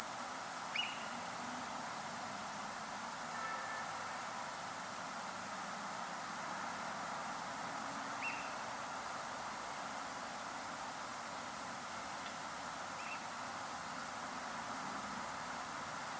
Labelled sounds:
Eurasian Oystercatcher (Haematopus ostralegus)
- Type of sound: nocturnal flight call
- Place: Kiel - Hofstraße, Schleswig-Holstein, Germany
- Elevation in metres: 10
- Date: 2021-04-18 21:14